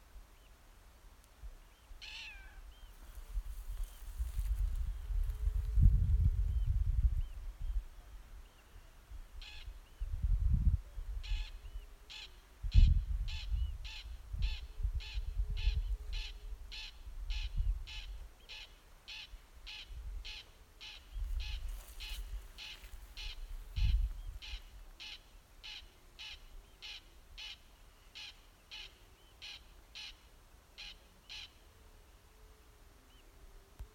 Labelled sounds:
Corn Crake (Crex crex)
- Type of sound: aberrant, call, song
- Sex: female
- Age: adult
- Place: Lunga, Treshnish Isles, United Kingdom
- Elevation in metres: 40
- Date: 2018-06-24 23:30
- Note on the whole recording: Odd cat like call at beginning. Recorded on iphone. Female bird song